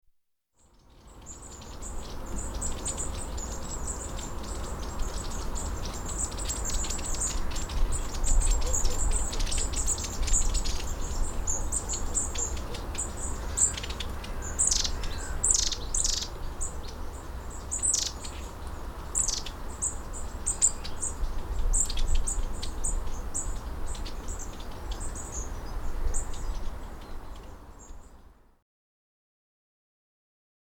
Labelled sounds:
Long-tailed Tit (Aegithalos caudatus)
- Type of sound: call
- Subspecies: rosaceus
- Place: Send, Surrey, England, United Kingdom